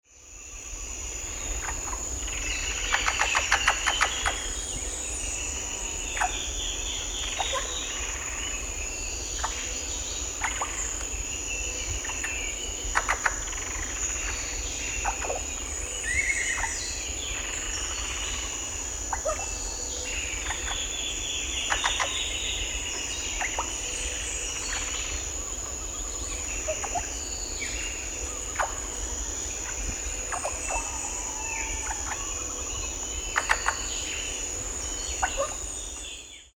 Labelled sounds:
Chestnut-headed Oropendola (Psarocolius wagleri)
- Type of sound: call, subsong
- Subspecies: ridgwayi
- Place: Esmeraldas: Playa de Oro, village and vicinity, Río Santiago, Ecuador
- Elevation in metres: 60